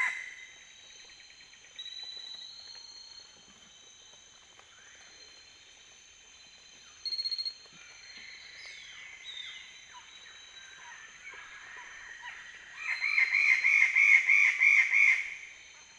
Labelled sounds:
Standardwing (Semioptera wallacii)
- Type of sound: song